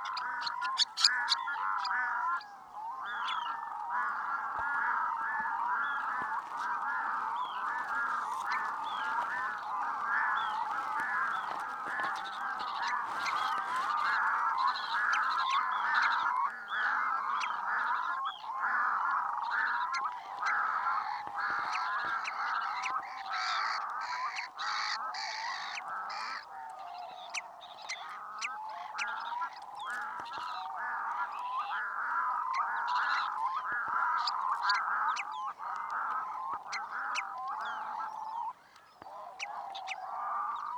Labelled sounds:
Red-necked Phalarope (Phalaropus lobatus)
- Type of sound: alarm call